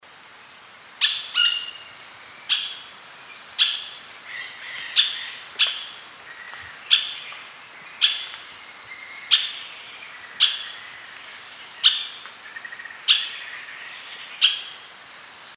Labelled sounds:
Pernambuco Foliage-gleaner (Automolus lammi)
- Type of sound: call
- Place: Fazenda Pedra Branca, Estação Ecológica de Murici, Murici, Alagoas, Brazil
- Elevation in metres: 420
- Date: 2018-02-27 6:20
- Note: DCB 744-9